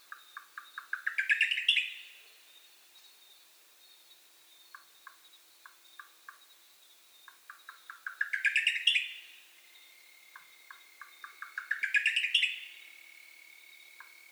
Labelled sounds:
Buff-collared Nightjar (Antrostomus ridgwayi)
- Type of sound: song